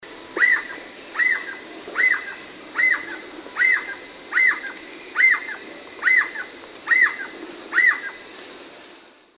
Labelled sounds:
Black-bellied Cuckoo (Piaya melanogaster)
- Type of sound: song
- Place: Cristalino Jungle Lodge, MT, Brazil
- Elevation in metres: 250
- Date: 2003-04-04 09:34
- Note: Beside lodge. After playback